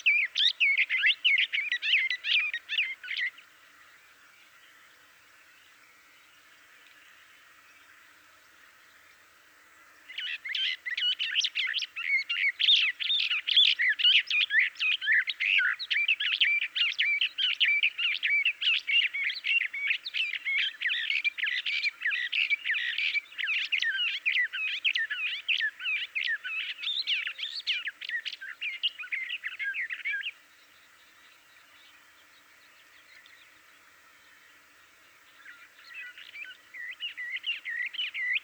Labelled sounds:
Bendire's Thrasher (Toxostoma bendirei)
- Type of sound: song